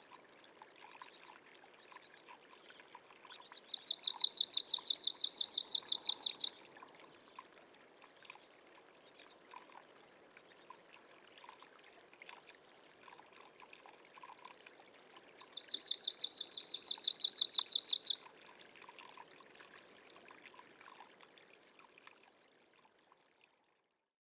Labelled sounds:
Arctic Warbler (Phylloscopus borealis)
- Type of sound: song